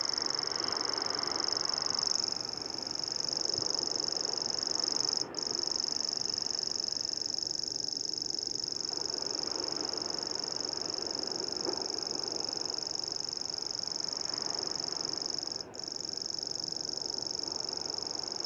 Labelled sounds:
Common Grasshopper Warbler (Locustella naevia)
- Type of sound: song
- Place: Cahore Marsh, Ireland
- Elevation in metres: 0
- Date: 2022-05-06 22:00